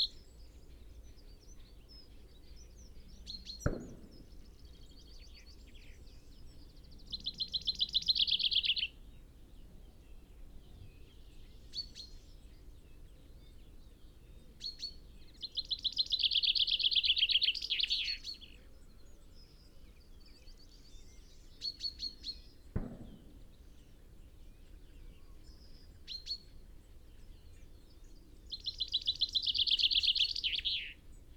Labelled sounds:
Common Chaffinch (Fringilla coelebs)